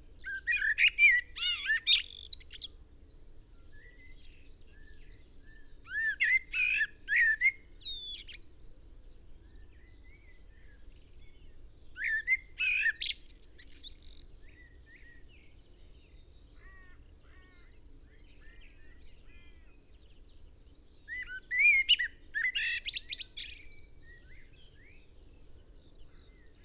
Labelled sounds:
Common Blackbird (Turdus merula)
- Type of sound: song